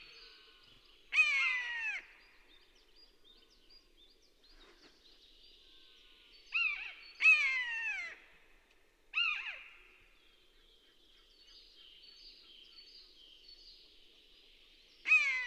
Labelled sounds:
Common Buzzard (Buteo buteo)
- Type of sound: call